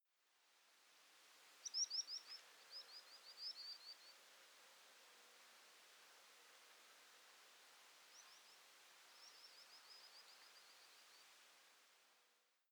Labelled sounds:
Common Sandpiper (Actitis hypoleucos)
- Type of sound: flight call
- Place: Arnhem, Arnhem, Gelderland, Netherlands
- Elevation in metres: 10
- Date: 2017-08-23 00:50